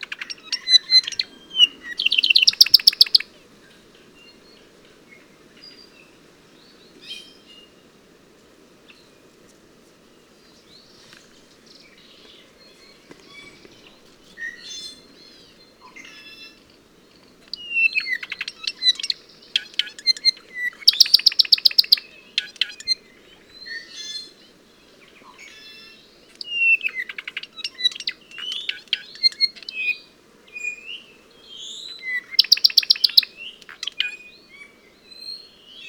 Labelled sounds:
Apapane (Himatione sanguinea)